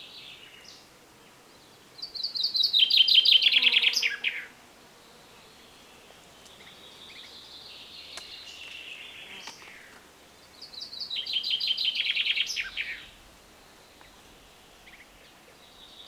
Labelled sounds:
Common Chaffinch (Fringilla coelebs)
- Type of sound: song